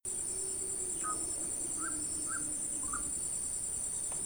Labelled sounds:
Band-tailed Nighthawk (Nyctiprogne leucopyga)
- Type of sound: song
- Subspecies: leucopyga
- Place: Marais de Kaw - secteur patawa, French Guiana
- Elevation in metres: 0
- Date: 2021-08-15 19:00
- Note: Different from common song